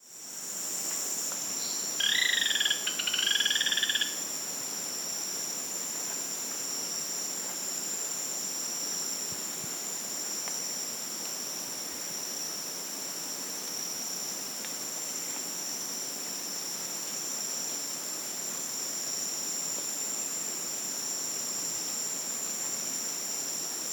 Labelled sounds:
White-eyed Tody-Tyrant (Hemitriccus zosterops)
- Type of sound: song
- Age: adult
- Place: Cabo Frio camp -- Biological Dynamics of Forest Fragments Project, Brazil
- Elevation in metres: 140
- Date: 2018-07-16 08:29